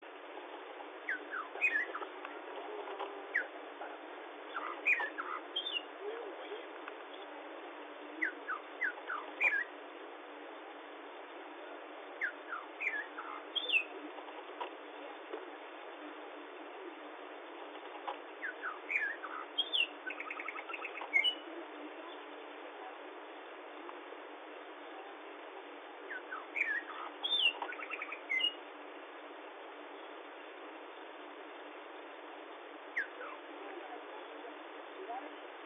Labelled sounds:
Blue-and-white Mockingbird (Melanotis hypoleucus)
- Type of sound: song
- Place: Parque El Boqueron, El Salvador
- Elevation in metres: 1800
- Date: 2014-06-08 09:45